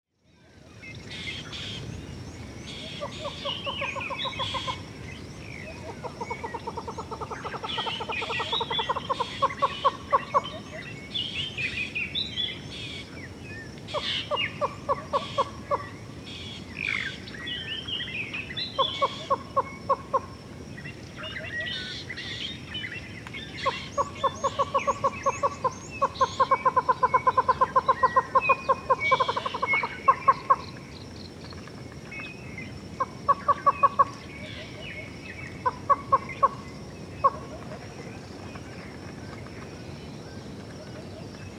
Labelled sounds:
Southern Yellow-billed Hornbill (Tockus leucomelas)
- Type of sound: call
- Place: Manyeleti Game Reserve, South Africa
- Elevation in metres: 360
- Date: 2023-08-31 07:00